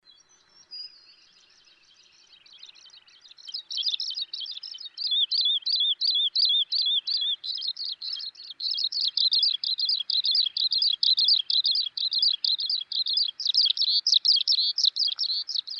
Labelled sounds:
Oriental Skylark (Alauda gulgula)
- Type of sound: song
- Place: Bundala Ramsar Wetland, Sri Lanka
- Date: 2016-03-27 10:00